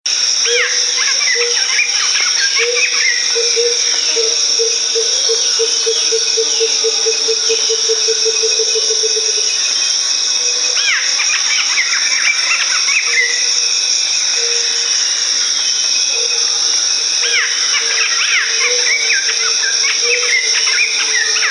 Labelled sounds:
Sjöstedt's Greenbul (Baeopogon clamans)
- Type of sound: song
- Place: Rhoko Forest (Cercopan), Iko Esai, Cross River., Nigeria
- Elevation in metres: 150
- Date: 2015-04-02 07:00